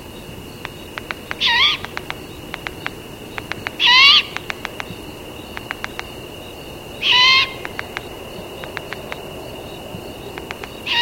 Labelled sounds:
Great Horned Owl (Bubo virginianus)
- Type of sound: call